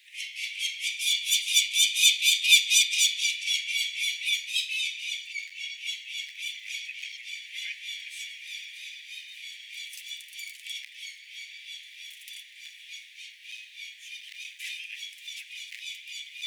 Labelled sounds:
Peregrine Falcon (Falco peregrinus)
- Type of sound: alarm call
- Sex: female
- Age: adult
- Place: COMINES-WARNETON, Warneton, Eglise., Belgium
- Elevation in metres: 20
- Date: 2023-05-19 16:30
- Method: in the hand
- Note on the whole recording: Enregistrement lors du baguage des pulli. AUDACITY : Rush nettoyé et Fitre passe haut 2000 Hz à 48 Db afin d'ôter les bruits de voix et autres artefacts. On débute avec la femelle qui quitte le nichoir à la vue du bagueur et à la fin à son retour alors que le nichoir est vide. Il me semble qu'on entend à un moment donné le mâle crier aussi